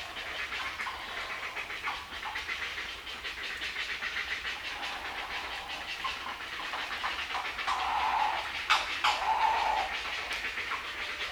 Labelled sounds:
Grey Heron (Ardea cinerea)